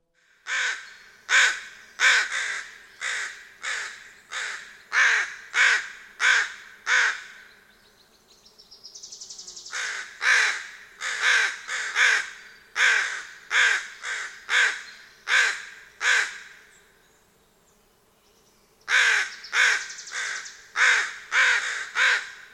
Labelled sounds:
American Crow (Corvus brachyrhynchos)
- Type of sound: call
- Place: Campbell Valley Regional Park, British Columbia, Canada
- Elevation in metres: 60
- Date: 1982-06-04 08:30